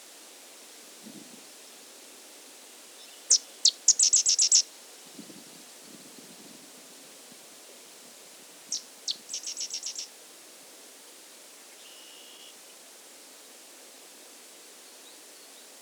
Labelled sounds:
Sedge Wren (Cistothorus stellaris)
- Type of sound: song